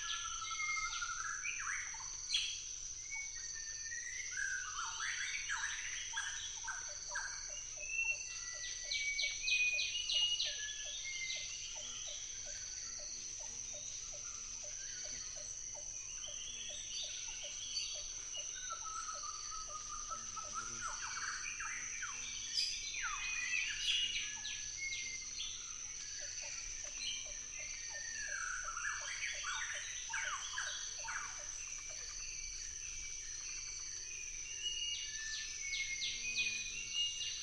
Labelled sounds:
Sooty-capped Babbler (Malacopteron affine)
- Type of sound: song